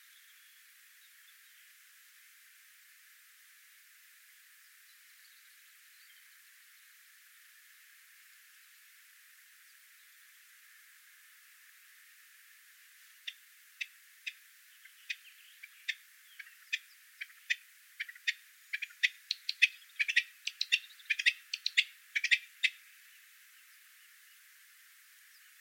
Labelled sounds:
Rock Partridge (Alectoris graeca)
- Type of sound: song